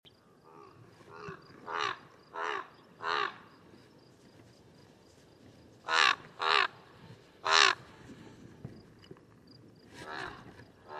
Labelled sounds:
Northern Raven (Corvus corax)
- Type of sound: call
- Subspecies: sinuatus
- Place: Happy Camp Canyon, Dos Cabezas Mtns., Cochise County, Arizona, United States
- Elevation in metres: 1200
- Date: 2020-07-26 18:10